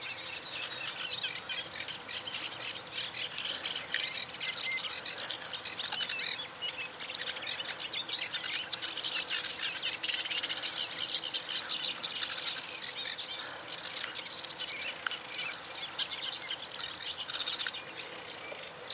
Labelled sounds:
Sedge Warbler (Acrocephalus schoenobaenus)
- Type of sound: song